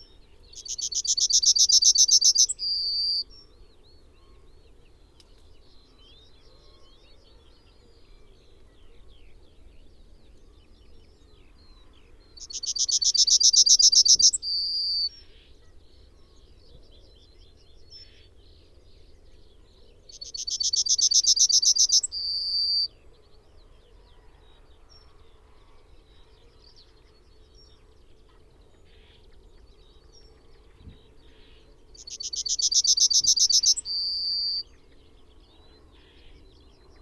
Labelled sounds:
Yellowhammer (Emberiza citrinella)
- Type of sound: song